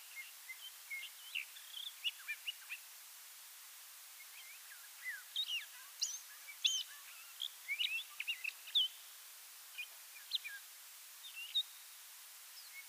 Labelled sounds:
Grey Thrasher (Toxostoma cinereum)
- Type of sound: song